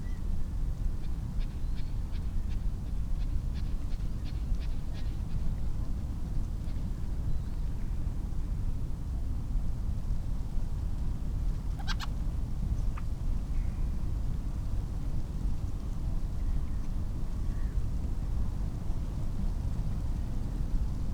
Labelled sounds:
Fieldfare (Turdus pilaris)